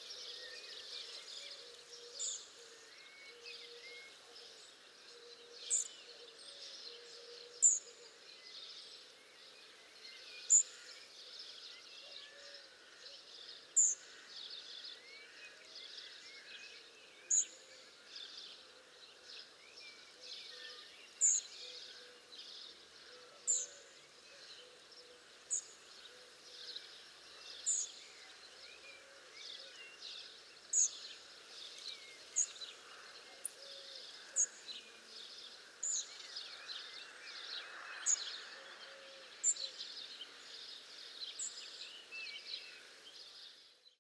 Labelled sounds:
Mediterranean Flycatcher (Muscicapa tyrrhenica)
- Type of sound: call